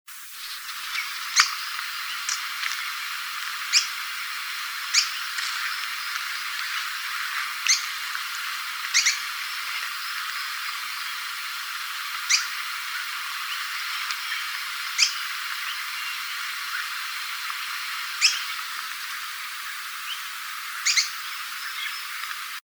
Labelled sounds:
White-throated Spadebill (Platyrinchus mystaceus)
- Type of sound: song
- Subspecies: cancromus
- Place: Parque Nacional do Itatiaia, Rio de Janeiro, Brazil
- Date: 2007-09-20